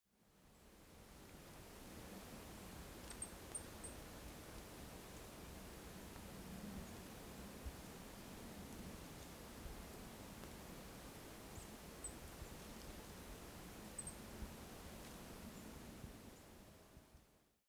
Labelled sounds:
Goldcrest (Regulus regulus)
- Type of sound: call
- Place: Naturpark Stromberg-Heuchelberg, Baden-Württemberg, Germany
- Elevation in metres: 300
- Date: 2015-12-06
- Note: Foraging in outer branches of Fir tree, about 2 metres over ground. Edge of coniferous forest, noon